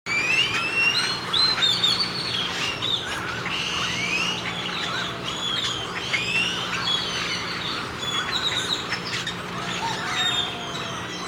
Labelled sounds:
Great-tailed Grackle (Quiscalus mexicanus)
- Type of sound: song
- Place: Colorado (near Roxana), Pococí, Limón, Costa Rica
- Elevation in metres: 0
- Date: 2012-09-14 18:00
- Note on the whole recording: Grabado en el pueblo de Tortuguero, al atardecer, donde los árboles son usados de dormidero. Quisiera saber que especies se pueden escuchar en la grabación